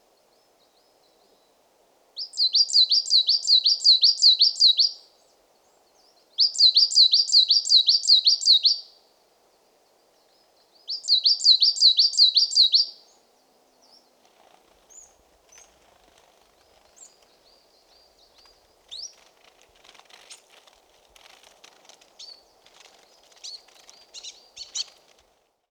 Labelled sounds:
Coal Tit (Periparus ater)